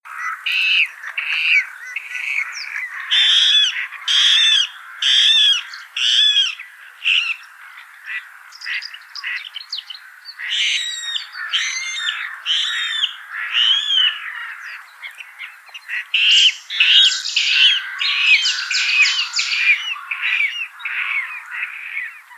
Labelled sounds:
Water Rail (Rallus aquaticus)
- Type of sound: alarm call, call
- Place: Vauvert, Gard, Occitanie, France
- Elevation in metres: 0
- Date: 2017-03-11 06:30